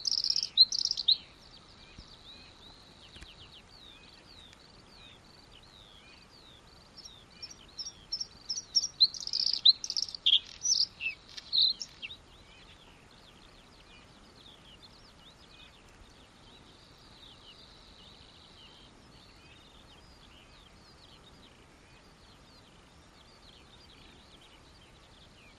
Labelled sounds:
Bluethroat (Luscinia svecica)
- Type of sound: song